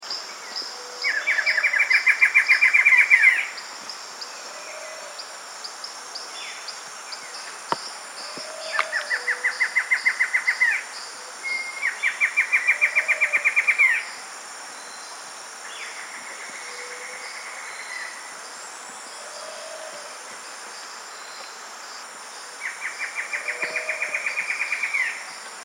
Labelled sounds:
Black-hooded Antshrike (Thamnophilus bridgesi)
- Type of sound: song
- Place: Las Esquinas Rainforest Lodge, Puntarenas, Costa Rica
- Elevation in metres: 260
- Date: 2012-08-14 10:00